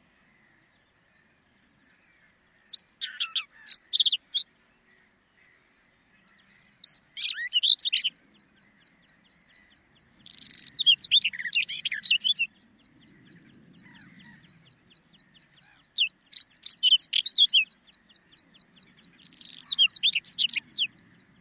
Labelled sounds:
Whinchat (Saxicola rubetra)